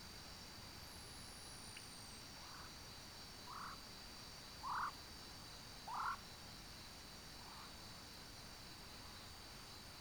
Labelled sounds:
Blackish Nightjar (Nyctipolus nigrescens)
- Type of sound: call?
- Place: zone militaire avant frontière, Saint-Georges, French Guiana
- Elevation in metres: 40
- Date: 2021-02-05 21:30